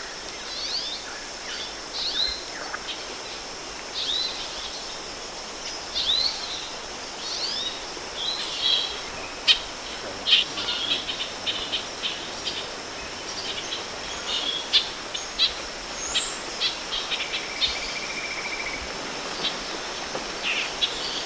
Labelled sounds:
White-browed Triller (Lalage moesta)
- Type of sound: call
- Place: Yamdena, West Maluku Tenggara, Maluku, Indonesia
- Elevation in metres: 90
- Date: 2014-10-21 09:30